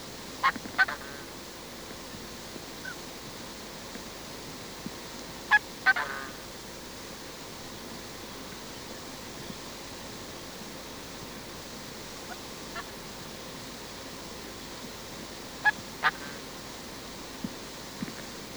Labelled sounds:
Coscoroba Swan (Coscoroba coscoroba)
- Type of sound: call